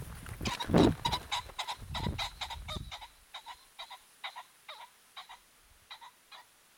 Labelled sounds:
Common Pheasant (Phasianus colchicus)
- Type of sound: call
- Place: Kikinda (near Sajan), Severnobanatski okrug, Vojvodina, Serbia
- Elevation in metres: 70
- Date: 2017-08-21 09:00